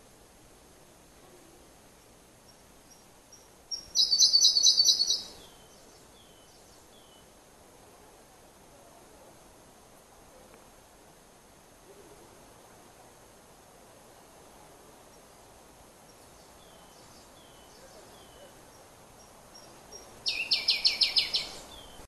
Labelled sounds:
Siberian Blue Robin (Larvivora cyane)
- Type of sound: song